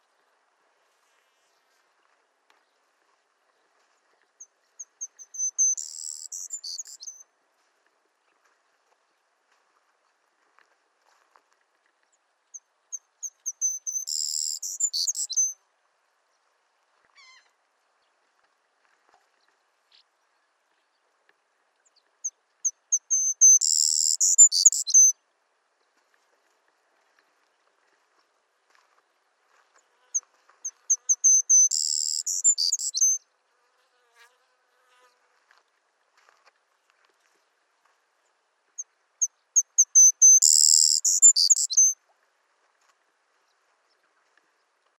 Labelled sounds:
Savannah Sparrow (Passerculus sandwichensis)